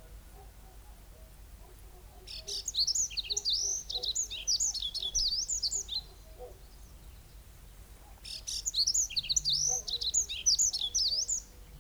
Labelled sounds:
Olive-backed Pipit (Anthus hodgsoni)
- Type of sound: song